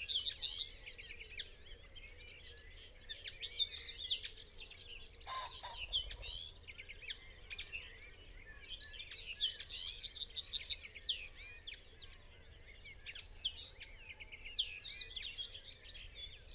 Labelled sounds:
Yellowhammer (Emberiza citrinella)
- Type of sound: song